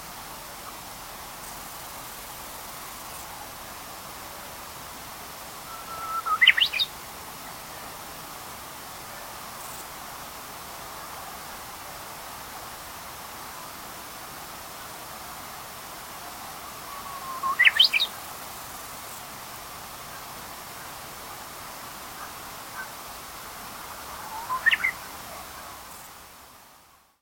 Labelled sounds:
Manchurian Bush Warbler (Horornis canturians)
- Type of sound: song